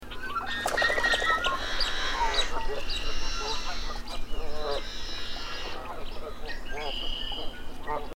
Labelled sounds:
Blåvingeand (Anas discors)
- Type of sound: call
- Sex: male
- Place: 3 km south of Fishing Lake, SK, Canada
- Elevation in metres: 3
- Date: 2013-05-21 07:23